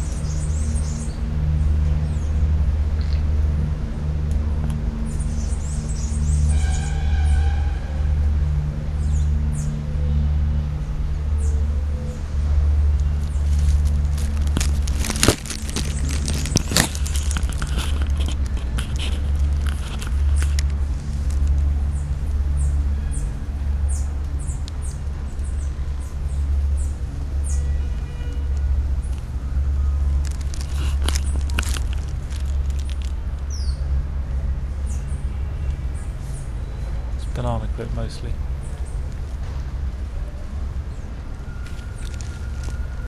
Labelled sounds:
Bananaquit (Coereba flaveola)
- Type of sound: song